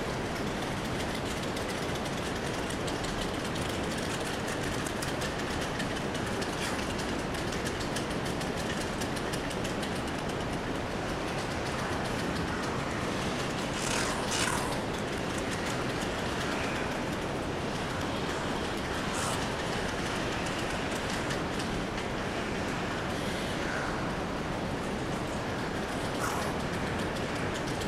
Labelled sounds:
Oilbird (Steatornis caripensis)